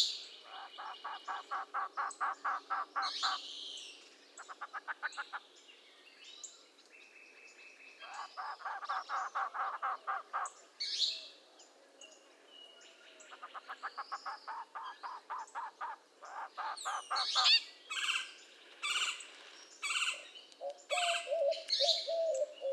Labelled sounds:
Elegant Trogon (Trogon elegans)